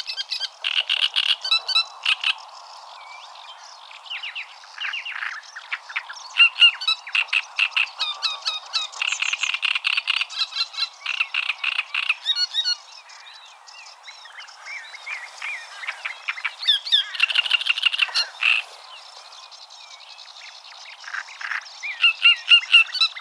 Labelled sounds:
Great Reed Warbler (Acrocephalus arundinaceus)
- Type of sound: song